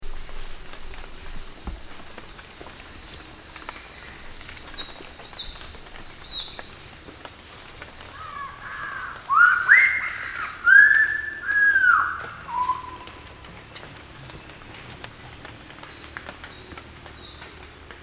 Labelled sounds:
Pale-billed Sicklebill (Drepanornis bruijnii)
- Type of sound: song
- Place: Nimbokrang, Papua, Indonesia
- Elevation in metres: 70
- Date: 2014-07-27 07:05